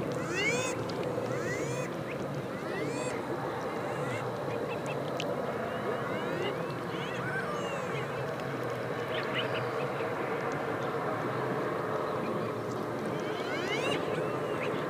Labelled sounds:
Common Pochard (Aythya ferina)
- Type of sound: song and calls of males and females